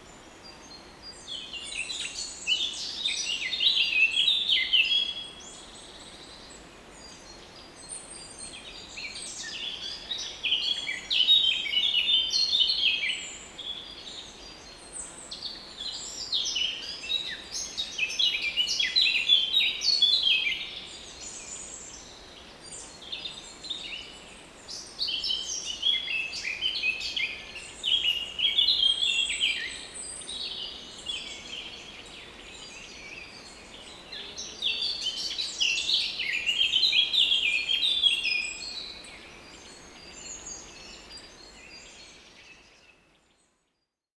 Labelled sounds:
Eurasian Blackcap (Sylvia atricapilla)
- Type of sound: song